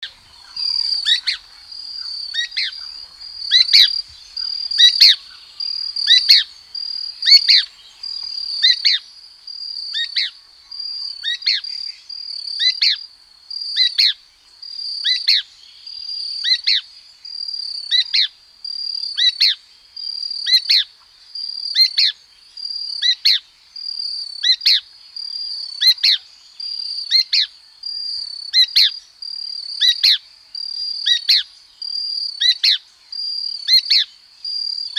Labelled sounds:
Pale-breasted Spinetail (Synallaxis albescens)
- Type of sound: song
- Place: El Campano, above Minca, Santa Marta Mountains, Colombia
- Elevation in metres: 1300
- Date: 2019-06-01 06:46
- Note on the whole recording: Same indiviual as previous XC upload